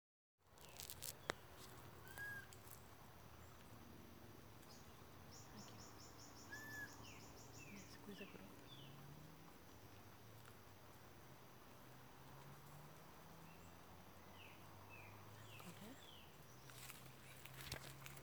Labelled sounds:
Swainson's Flycatcher (Myiarchus swainsoni)
- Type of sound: song
- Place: Santa Rita do Sapucaí, Minas Gerais, Brazil
- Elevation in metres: 800
- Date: 2017-09-25 12:30